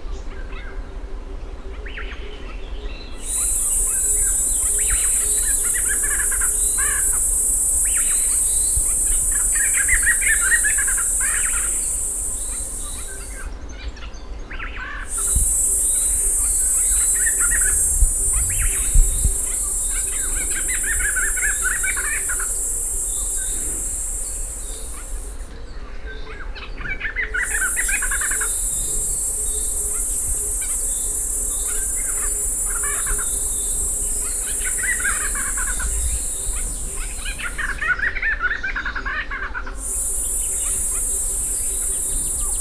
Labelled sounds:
Cameroon Greenbul (Arizelocichla montana)
- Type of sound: song